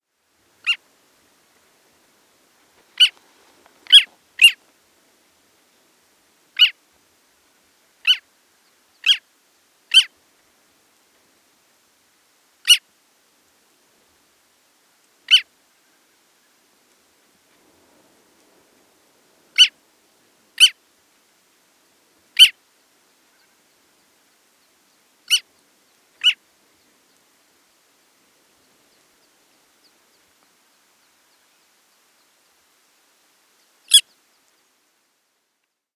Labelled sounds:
Long-tailed Jaeger (Stercorarius longicaudus)
- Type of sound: alarm call
- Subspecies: longicaudus
- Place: Sorsele, Västerbottens län, Sweden
- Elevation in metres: 800
- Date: 2016-06-21 16:00
- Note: mammal-alarm call